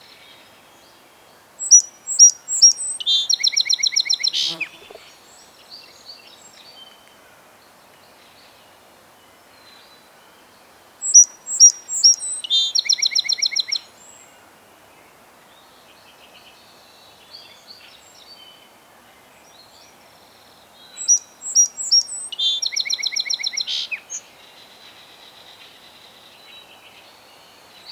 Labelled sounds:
Song Sparrow (Melospiza melodia)
- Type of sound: song